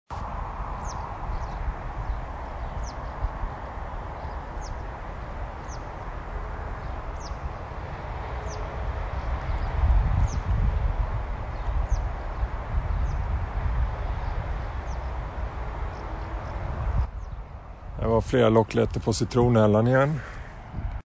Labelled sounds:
Citrine Wagtail (Motacilla citreola)
- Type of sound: flight call
- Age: juvenile
- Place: Bredasten, Värnamo Municipality, Jönköpings län, Sweden
- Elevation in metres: 180
- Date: 2021-08-31 09:00
- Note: Call when flushed